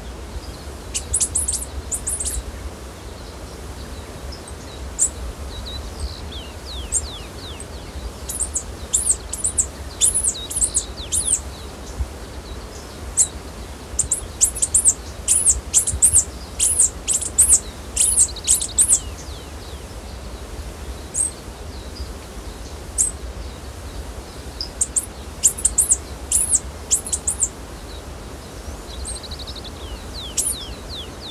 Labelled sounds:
Lacrimose Mountain Tanager (Anisognathus lacrymosus)
- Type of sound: song